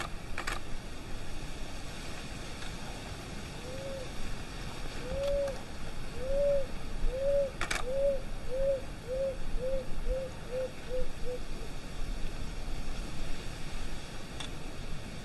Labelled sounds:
Makatea Fruit Dove (Ptilinopus chalcurus)
- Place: Rangiroa, Îles Tuamotu, Îles Tuamotu-Gambier, France
- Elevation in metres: 50
- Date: 2022-03-21 17:39
- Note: Apologies for the poor quality. Recorded with a cell phone and a tiny portable microphone. Unfortunately my regular recording app no longer worked, so I used the built-in voice recorder app. Therefore file quality would be low even not accounting for lack of proper equipment and skill on the part of the recordist. This may be the same bird or birds as my other recordings from approximately the same location and time. Note that location data is not exact. I can’t recall if the bird in the recording was seen, but I think that it was